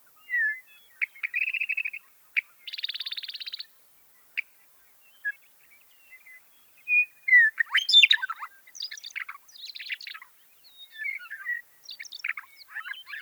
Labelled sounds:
Western Meadowlark (Sturnella neglecta)